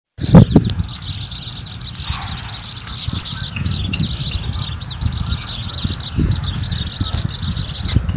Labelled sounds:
Asian Palm Swift (Cypsiurus balasiensis)
- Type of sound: flight call
- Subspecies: balasiensis
- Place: Kolkata, North 24 Parganas, West Bengal, India
- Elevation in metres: 0
- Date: 2022-03-27 10:30